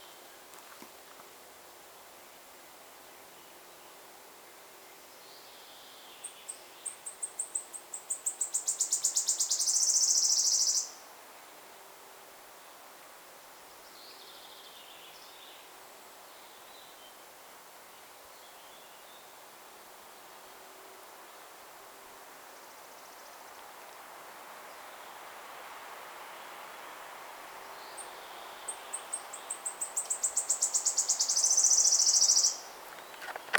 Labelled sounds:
Wood Warbler (Phylloscopus sibilatrix)
- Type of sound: song